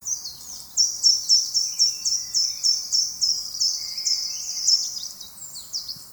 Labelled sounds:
Short-toed Treecreeper (Certhia brachydactyla)
- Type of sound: call
- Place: Forest de Cedres, Morocco
- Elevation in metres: 2000
- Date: 2012-04-27 06:00